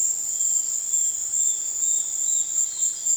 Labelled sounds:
Grey Antwren (Myrmotherula menetriesii)
- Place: Regina, Arrondissement of Cayenne, French Guiana
- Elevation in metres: 50
- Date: 2022-06-08 06:00
- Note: Raw recording